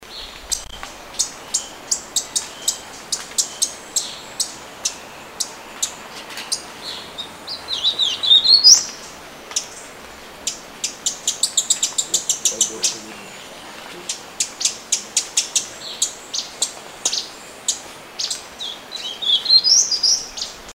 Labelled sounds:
Golden-crowned Warbler (Basileuterus culicivorus)
- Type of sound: call, song
- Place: Rancho Naturalista, Costa Rica
- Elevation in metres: 950
- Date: 2014-01-10 06:30